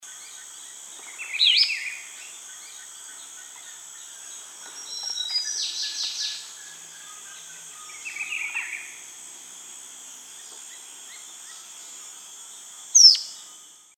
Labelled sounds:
Greenish Elaenia (Myiopagis viridicata)
- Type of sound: call, song
- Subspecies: viridicata
- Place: Aquidauana, MS. Road to Barra Mansa, Brazil
- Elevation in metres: 174
- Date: 2000-01-12 07:45
- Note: Road to Barra Mansa. Dry forest